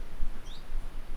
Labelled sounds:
Common Chiffchaff (Phylloscopus collybita)
- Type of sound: call
- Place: Plévin, Côtes-d'Armor, Bretagne, France
- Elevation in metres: 190
- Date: 2019-08-16 08:30